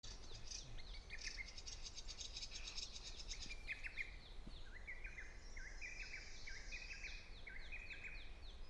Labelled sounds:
Lesser Cuckoo (Cuculus poliocephalus)
- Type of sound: song
- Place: Longcanggou, Yingjing, Sichuan, China
- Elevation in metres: 2250
- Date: 2016-06-08 11:00
- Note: Two different individuals, responding to one another